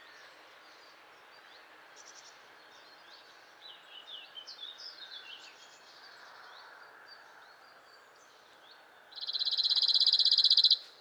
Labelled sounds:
Cirl Bunting (Emberiza cirlus)